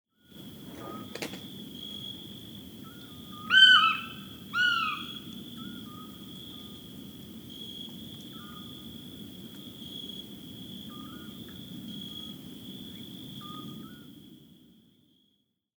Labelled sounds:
Eurasian Scops Owl (Otus scops)
- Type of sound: alarm call, call, flight call
- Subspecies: scops
- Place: Otok Ciovo, Općina Trogir, Split-Dalmatia County, Croatia
- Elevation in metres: 200
- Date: 2022-08-25 20:40